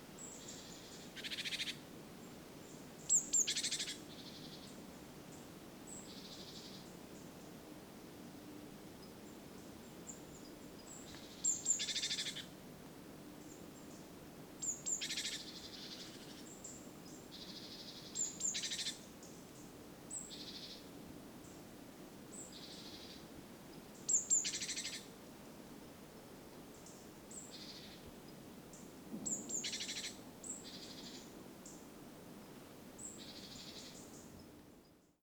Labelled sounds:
Great Tit (Parus major)
- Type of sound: call